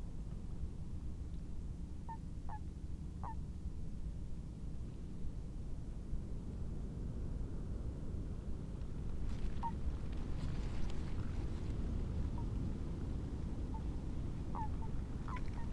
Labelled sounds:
Common Toad (Bufo bufo)
- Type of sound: advertisement call